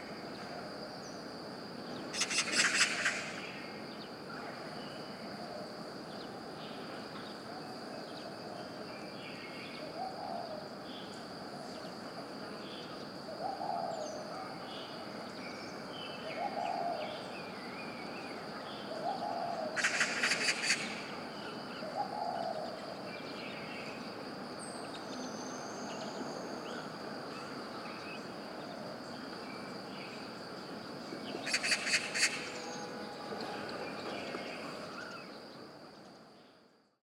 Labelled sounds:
Oriental Magpie (Pica serica)
- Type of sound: call